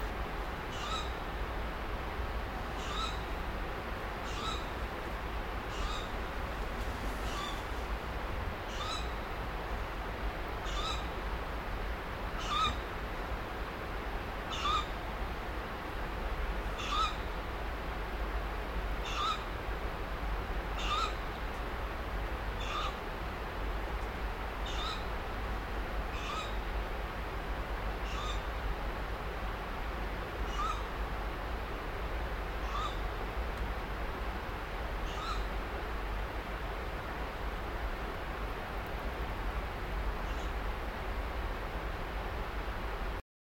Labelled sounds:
Tawny Owl (Strix aluco)
- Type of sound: begging call